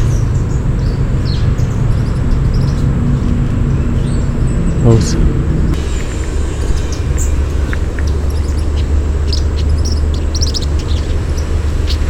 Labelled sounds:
Scaly-breasted Hummingbird (Phaeochroa cuvierii)
- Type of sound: song